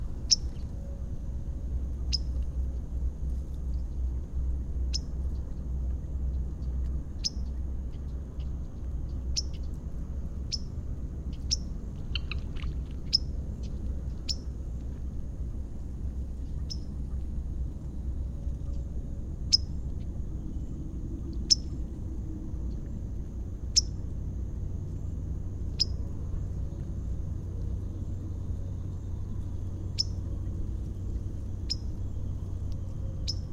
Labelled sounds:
Northern Waterthrush (Parkesia noveboracensis)
- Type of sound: call
- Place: Minatitlan, refineria de SAnta Alejandrina, Veracruz, Mexico
- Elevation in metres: 40
- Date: 2015-12-01 16:30